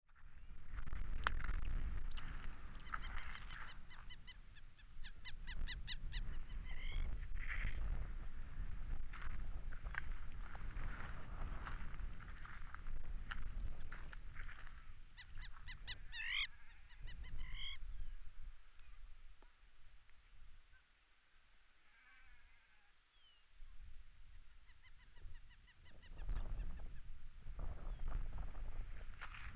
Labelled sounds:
Black-winged Lapwing (Vanellus melanopterus)
- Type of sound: call
- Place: Outside Dullstroom, Mpumalanga, South Africa
- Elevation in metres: 2000
- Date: 2015-11-10 13:30
- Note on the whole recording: A group of 5-6 individuals on a gently sloping, windswept hillside with heavily grazed grass. This was on the outskirts of Dullstroom town, in an area grazed by cattle. Very windy, but birds called intermittently while I walked towards them, and right at the end of the recording flock flew about 20 m further while calling